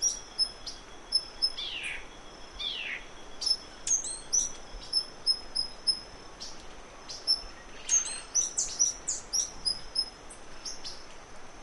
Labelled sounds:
Golden-tailed Sapphire (Chrysuronia oenone)
- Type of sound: song